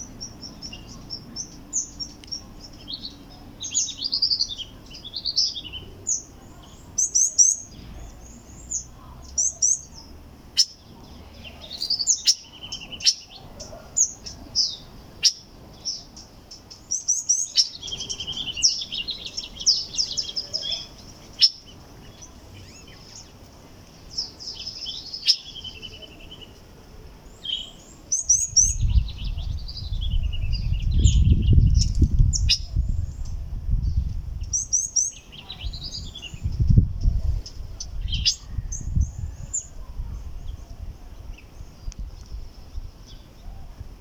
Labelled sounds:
Senegal Eremomela (Eremomela pusilla)